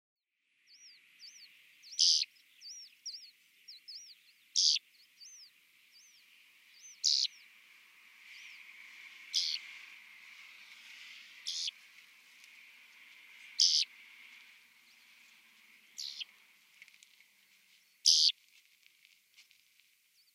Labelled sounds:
Hume's Short-toed Lark (Calandrella acutirostris)
- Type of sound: call
- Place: SE shore of Koko Nor, Qinghai, China
- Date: 2019-07-10 13:30